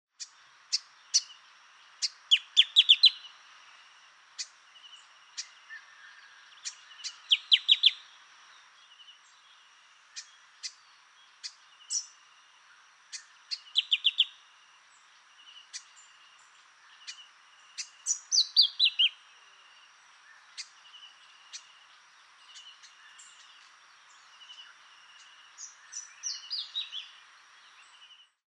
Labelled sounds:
Grey Sunbird (Cyanomitra veroxii)
- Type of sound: song
- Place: Oribi gorge, Kwazulu-Natal, South Africa
- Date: 2014-10-31 09:00